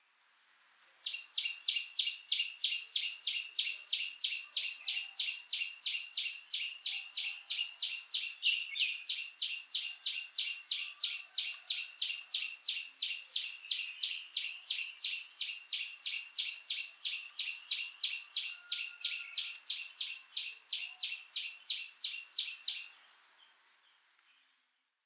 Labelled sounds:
Common Tailorbird (Orthotomus sutorius)
- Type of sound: song
- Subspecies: maculicollis
- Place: Ban Vatnak, Vientiane Prefecture, Laos
- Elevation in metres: 180
- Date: 2021-02-20 09:00
- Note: Same as XC623018